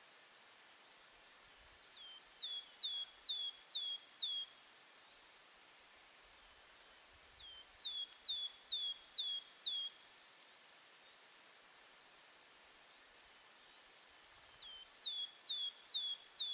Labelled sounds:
Willow Tit (Poecile montanus)
- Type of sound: song